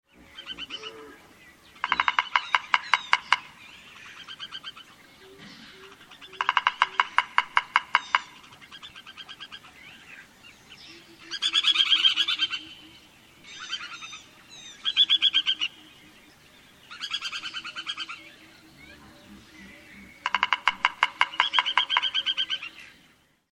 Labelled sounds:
Bearded Woodpecker (Chloropicus namaquus)
- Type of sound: call
- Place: Mahango, Namibia
- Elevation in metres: 1000
- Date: 2006-03-01